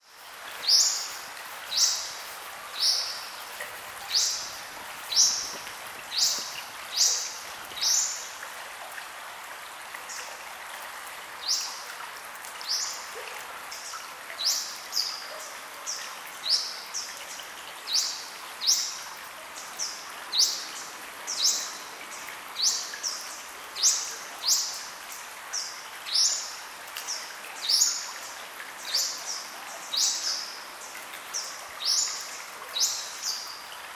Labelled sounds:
Japanese Wagtail (Motacilla grandis)
- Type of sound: call
- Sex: female, male
- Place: West Daejeon, South Korea
- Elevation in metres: 60
- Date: 2014-04-28 11:30
- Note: 4 birds interacting under a bridge